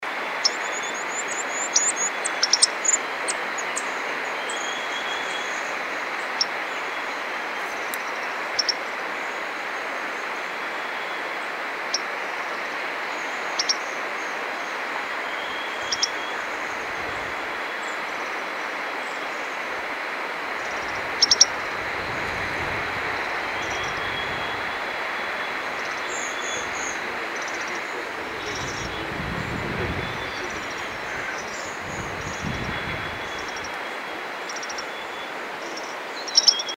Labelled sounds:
Rufous-breasted Accentor (Prunella strophiata)
- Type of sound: call
- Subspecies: strophiata
- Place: Paro Chuu, Bhutan
- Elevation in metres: 2400
- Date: 2012-11-02 12:00
- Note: Several birds moving through grass, bank habitat near the river